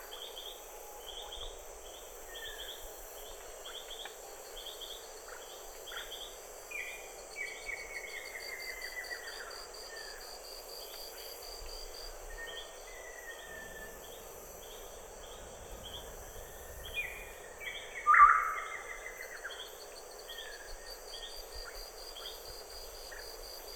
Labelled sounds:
Black-capped Tinamou (Crypturellus atrocapillus)
- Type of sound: song